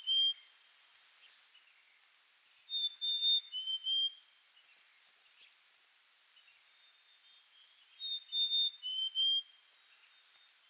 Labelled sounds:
Mountain Chickadee (Poecile gambeli)